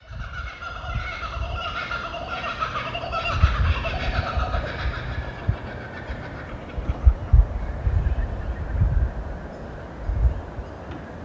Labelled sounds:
Laughing Kookaburra (Dacelo novaeguineae)
- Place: Carindale, Brisbane City, Queensland, Australia
- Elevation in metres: 20
- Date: 2022-04-22 18:00